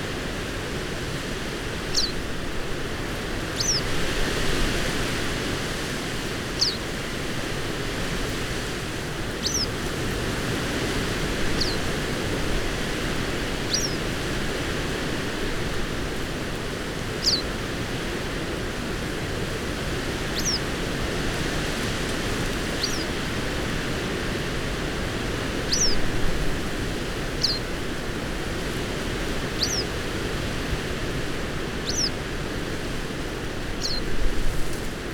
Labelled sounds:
Western Yellow Wagtail (Motacilla flava)